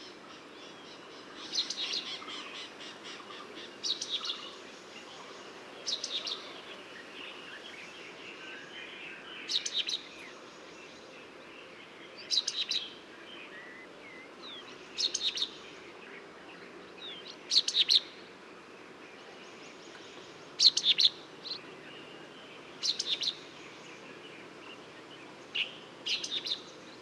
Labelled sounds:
Black Bulbul (Hypsipetes leucocephalus)
- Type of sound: call